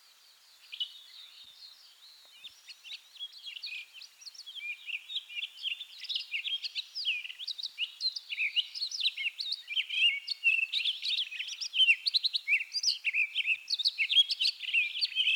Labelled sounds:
Townsend's Solitaire (Myadestes townsendi)
- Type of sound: song